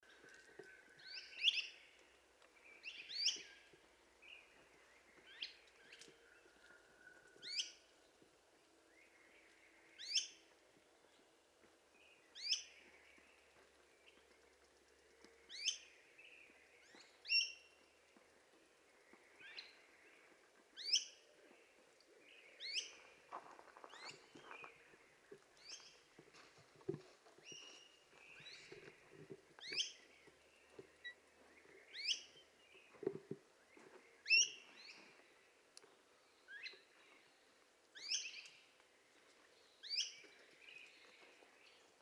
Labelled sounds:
Nutting's Flycatcher (Myiarchus nuttingi)
- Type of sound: dawn song
- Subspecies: inquietus
- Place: Minas Nuevas, Álamos, Sonora, Mexico
- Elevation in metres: 400
- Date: 2018-05-15 05:02
- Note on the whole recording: interval shortened at 3:50, messy recording at times as I moved or shifted mic; in terms of subsequent recordings, most of this is of Bird No 1 (recording No 1 of 2), with a little of No 2 on mic at the end; Arroyo Aguamarina